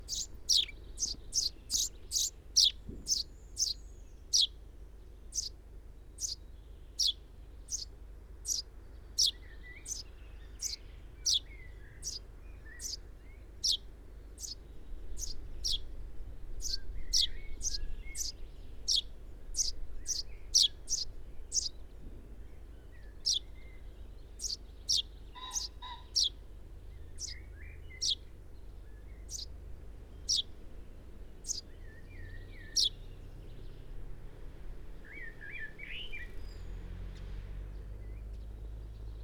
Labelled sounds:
Eurasian Tree Sparrow (Passer montanus)
- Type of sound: call
- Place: Ryedale District (near West Lutton), North Yorkshire, England, United Kingdom
- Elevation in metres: 100
- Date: 2015-05-16 07:27